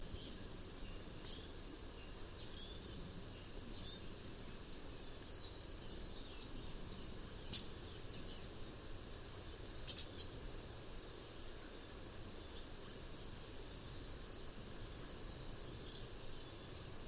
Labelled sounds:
Yellow-olive Flatbill (Tolmomyias sulphurescens)
- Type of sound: song
- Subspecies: cinereiceps
- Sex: female
- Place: Mecayapan, Mecayapan, Veracruz, Mexico
- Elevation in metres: 320
- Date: 2017-06-26 08:30